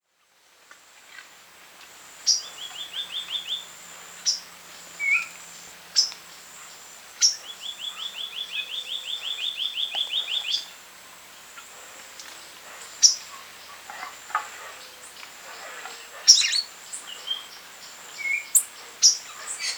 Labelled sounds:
Scrub Greenlet (Hylophilus flavipes)
- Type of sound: song
- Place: Finca La Bretaña, Vereda Guaracuara, San Luis de Palenque, Casanare, Colombia
- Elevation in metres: 190
- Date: 2012-07-07 09:00
- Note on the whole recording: Mata de monte.Reference:OHMJPLCA1130